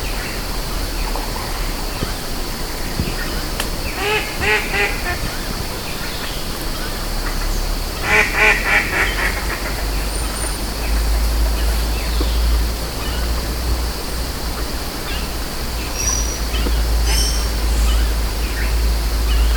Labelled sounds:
Pacific Black Duck (Anas superciliosa)
- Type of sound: call